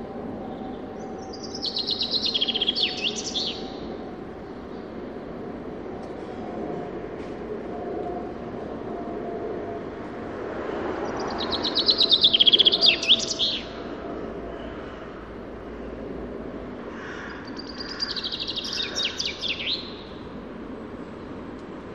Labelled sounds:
Common Chaffinch (Fringilla coelebs)